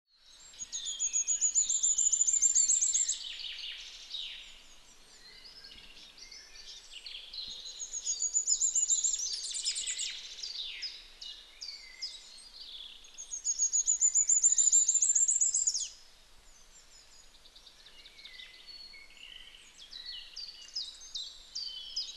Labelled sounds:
Common Firecrest (Regulus ignicapilla)
- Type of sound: song
- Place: Hoge Venen, Liége, Belgium
- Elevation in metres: 500
- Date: 2021-04-20 09:00